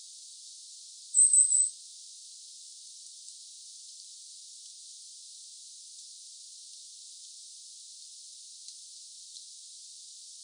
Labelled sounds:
Goldcrest (Regulus regulus)
- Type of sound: call